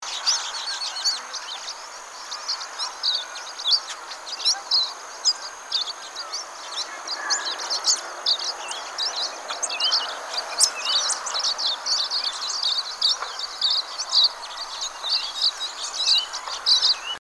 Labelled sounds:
Orange-breasted Waxbill (Amandava subflava)
- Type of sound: call, flight call
- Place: Malawi, Lilongwe airport dambo, Central Region
- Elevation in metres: 1220
- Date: 2015-12-04 07:25